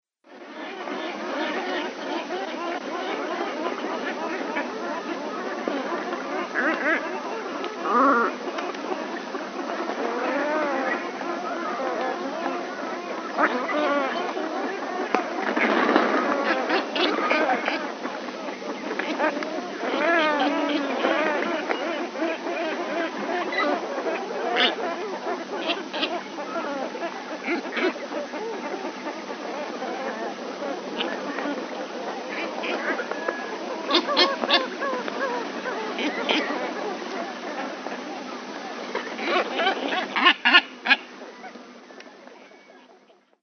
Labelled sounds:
White-faced Ibis (Plegadis chihi)
- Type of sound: call
- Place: Saladillo, Buenos Aires, Argentina
- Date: 1986-01-04